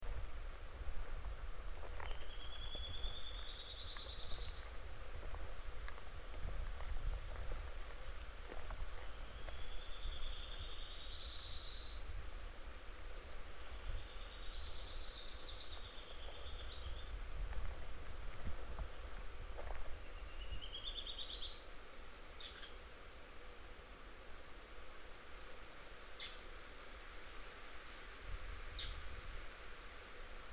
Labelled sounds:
Rufous Gnateater (Conopophaga lineata)
- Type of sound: song
- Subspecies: vulgaris
- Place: Forestal Belga (Cruce Caballero), San Pedro, Misiones, Argentina
- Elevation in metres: 420
- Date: 2019-10-12 10:00
- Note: BLL523-04 "AVES ARGENTINAS/AOP Inventario Fauna"